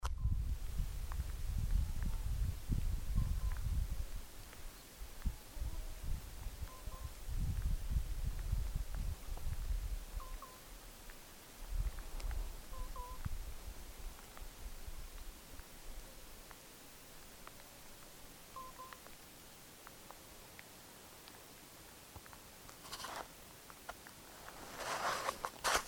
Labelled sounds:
Northern Raven (Corvus corax)
- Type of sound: call
- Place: Russian Federation Bystrinsky District, Kamchatka Krai, Russian Federation
- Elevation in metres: 1200
- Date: 2012-07-13